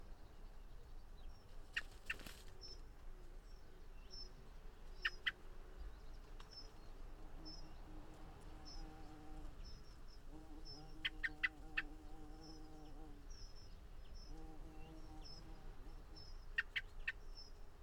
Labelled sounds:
Common Blackbird (Turdus merula)
- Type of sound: call
- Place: Arklow, Wicklow, County Wicklow, Ireland
- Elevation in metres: 20
- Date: 2022-07-27 09:30